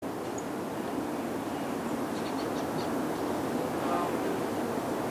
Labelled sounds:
Ring Ouzel (Turdus torquatus)
- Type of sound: flight call, nocturnal flight call
- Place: Montpellier, Hérault, Occitanie, France
- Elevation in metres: 40
- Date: 2019-10-22 22:30